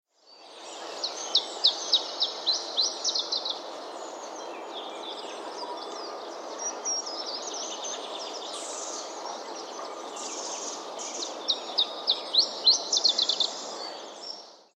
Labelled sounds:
Iberian Chiffchaff (Phylloscopus ibericus)
- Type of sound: song
- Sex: male
- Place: Veiga da Cruz, Brañas de Laíño, Dodro, A Coruña, Galicia, Spain
- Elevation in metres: 0
- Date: 2022-03-15 11:30
- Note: Typical male song